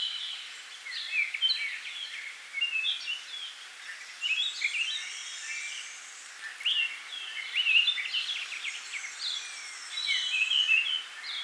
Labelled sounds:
Cape Robin-Chat (Cossypha caffra)
- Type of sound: song